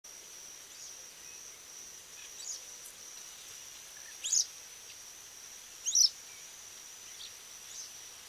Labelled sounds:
Western Yellow Wagtail (Motacilla flava)
- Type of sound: flight call
- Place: brazo del este, sevilla, andalucía, Spain
- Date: 2016-08-13